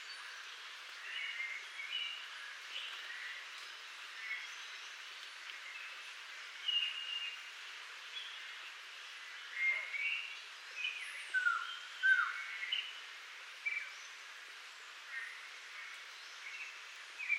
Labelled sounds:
Collared Trogon (Trogon collaris)
- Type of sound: song